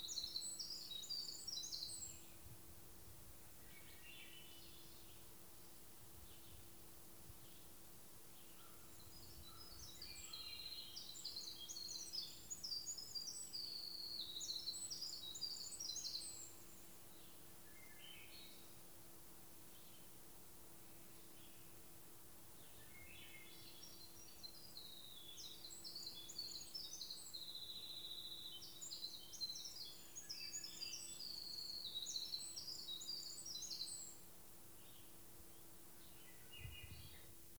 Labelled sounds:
Winter Wren (Troglodytes hiemalis)
- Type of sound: song